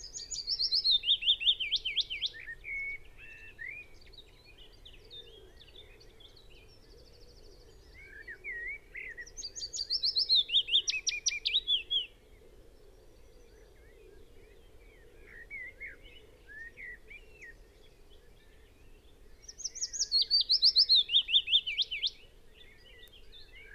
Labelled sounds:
Willow Warbler (Phylloscopus trochilus)
- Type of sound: song